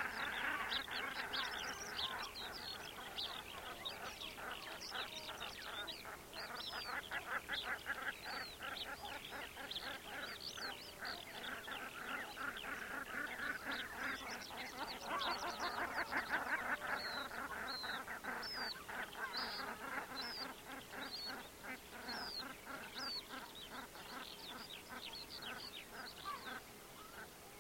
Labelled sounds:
Common Shelduck (Tadorna tadorna)
- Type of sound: call